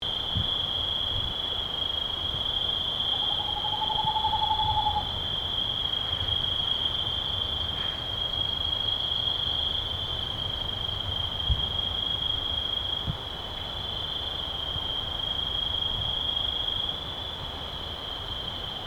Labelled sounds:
Santa Marta Screech Owl (Megascops gilesi)
- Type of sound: song
- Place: RNA El Dorado, Sierra de Santa Marta, Magdalena, Colombia
- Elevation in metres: 2000
- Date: 2019-10-19 03:00
- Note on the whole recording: About 40m away in cloud forest